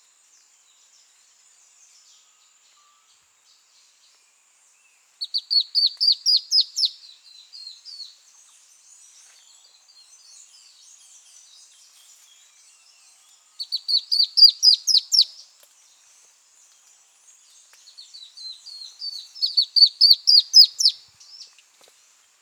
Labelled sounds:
Black-throated Antbird (Myrmophylax atrothorax)
- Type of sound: song